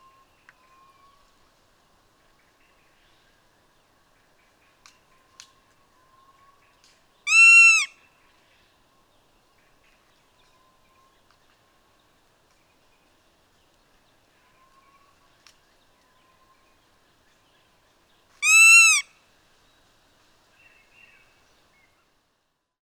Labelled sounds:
Lesser Yellownape (Picus chlorolophus)
- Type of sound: call